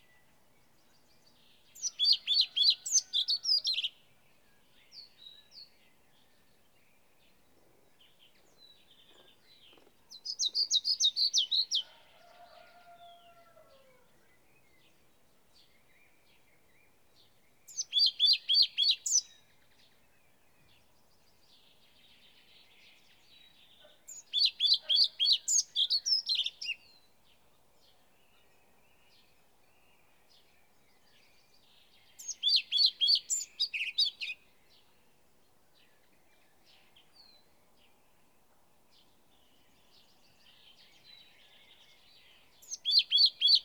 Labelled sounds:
European Pied Flycatcher (Ficedula hypoleuca)
- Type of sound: song